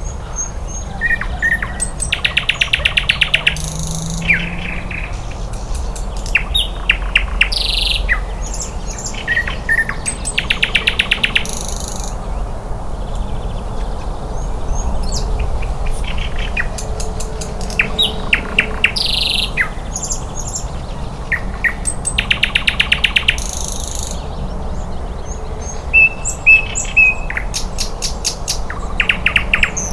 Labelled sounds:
Thrush Nightingale (Luscinia luscinia)
- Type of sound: song